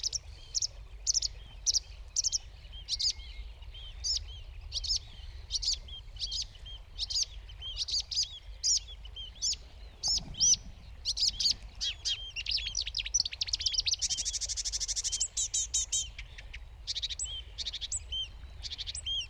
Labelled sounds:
Marsh Warbler (Acrocephalus palustris)
- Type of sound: song